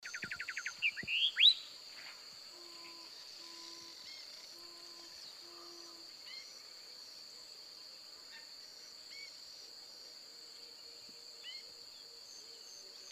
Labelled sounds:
Grey-capped Warbler (Eminia lepida)
- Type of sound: song
- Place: Lagoon Ressort, Busoke Peninsula, East Mengo District, Uganda
- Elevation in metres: 1135
- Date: 2010-06-17 11:33
- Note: bird seen, same bird as 62753xc